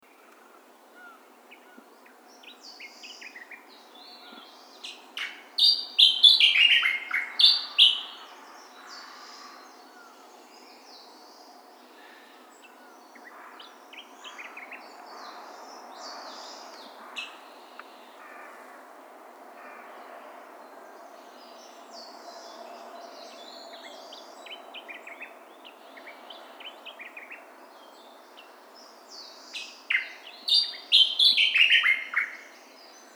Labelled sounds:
Sakhalin Grasshopper Warbler (Helopsaltes amnicola)
- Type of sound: song
- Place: Lake Furen (site 3) Hokkaido, Japan
- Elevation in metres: 20
- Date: 2013-06-23 05:15
- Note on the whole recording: In the understory of deciduous woodland